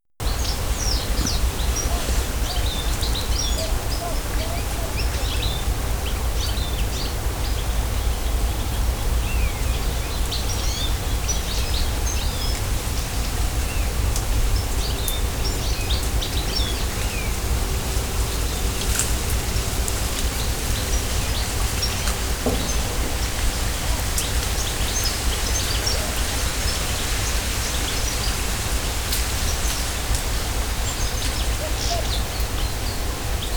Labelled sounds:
European Goldfinch (Carduelis carduelis)
- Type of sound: song
- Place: Santa Maria, Tavira, Faro, Portugal
- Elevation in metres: 10
- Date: 2018-12-07 11:35